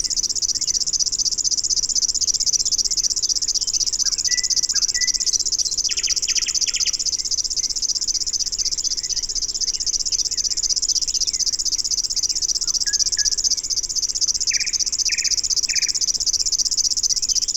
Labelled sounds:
River Warbler (Locustella fluviatilis)
- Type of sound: song